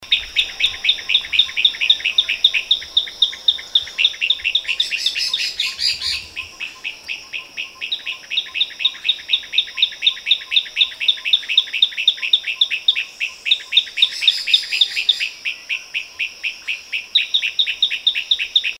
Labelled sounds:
Grey Apalis (Apalis cinerea)
- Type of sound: song
- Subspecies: sclateri
- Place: Mount Cameroon, Cameroon
- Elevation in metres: 1400
- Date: 2012-03-27
- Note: two birds moving through the canopy above us in a very agitated manner fanning their tails